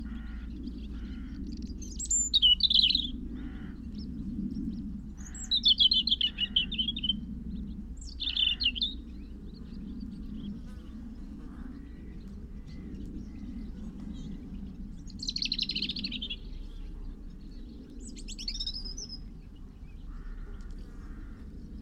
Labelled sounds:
European Robin (Erithacus rubecula)
- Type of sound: song
- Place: Ballymoney, Wexford, County Wexford, Ireland
- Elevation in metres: 40
- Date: 2022-08-25 09:00